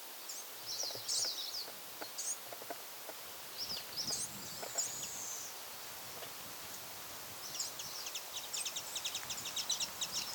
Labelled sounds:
Hume's Leaf Warbler (Phylloscopus humei)
- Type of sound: call